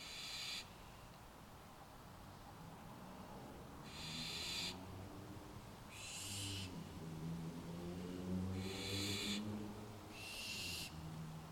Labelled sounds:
Western Barn Owl (Tyto alba)